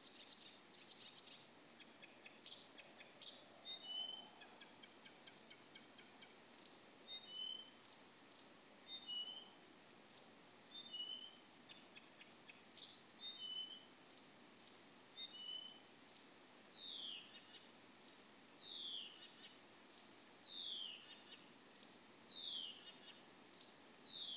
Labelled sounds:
Blyth's Reed Warbler (Acrocephalus dumetorum)
- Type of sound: song